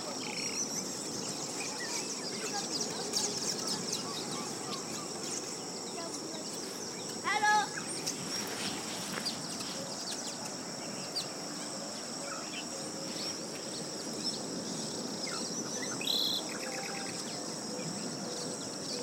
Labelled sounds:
Lesser Swamp Warbler (Acrocephalus gracilirostris)
- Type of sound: song